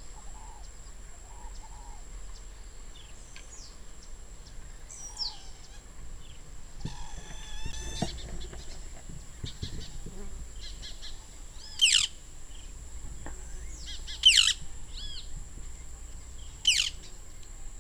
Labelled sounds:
Boat-billed Flycatcher (Megarynchus pitangua)
- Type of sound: call